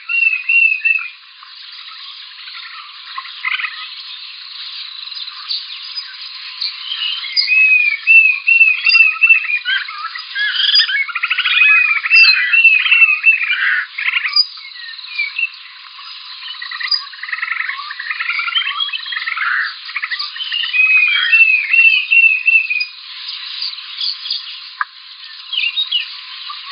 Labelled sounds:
Black Crake (Zapornia flavirostra)
- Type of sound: call
- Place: Klerksdorp, Southern DC, North West, South Africa
- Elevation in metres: 1300
- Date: 2019-01-13 05:30